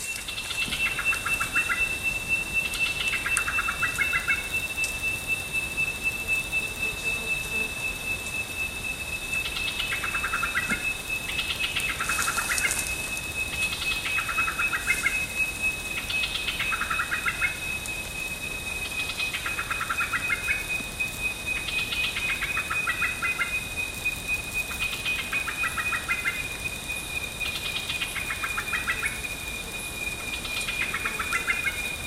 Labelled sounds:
Little Greenbul (Eurillas virens)
- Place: Bakoumba, Lekoko, Haut-Ogooue, Gabon
- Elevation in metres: 600
- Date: 2021-08-16 10:23